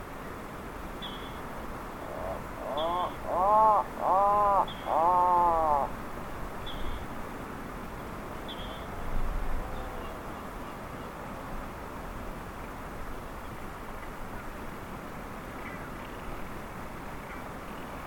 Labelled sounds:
Atlantic Puffin (Fratercula arctica)
- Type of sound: call
- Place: Skellig Michael, County Kerry, Ireland
- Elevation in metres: 100
- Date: 2021-07-26 22:00